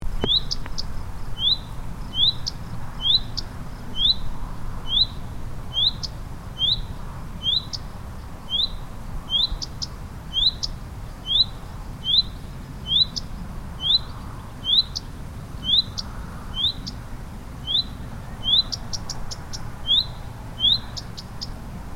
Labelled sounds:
Common Redstart (Phoenicurus phoenicurus)
- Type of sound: alarm call
- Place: Tübingen-Bühl, Baden-Württemberg, Germany
- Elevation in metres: 350
- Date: 2011-07-09 18:45